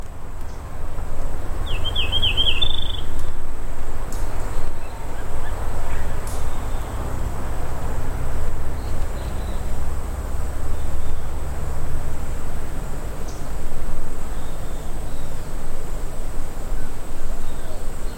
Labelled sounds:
Ashy-headed Greenlet (Hylophilus pectoralis)
- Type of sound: song
- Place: Guyana Abary Creek, 65km SE Georgetown, Guyana
- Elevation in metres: 0
- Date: 2010-03-22 06:40